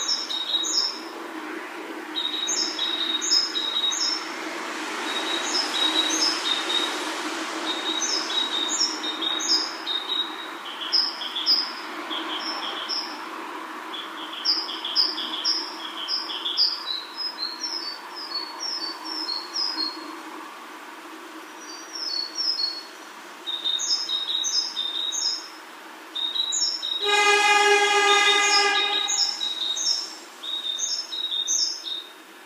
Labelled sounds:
Great Tit (Parus major)
- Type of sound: song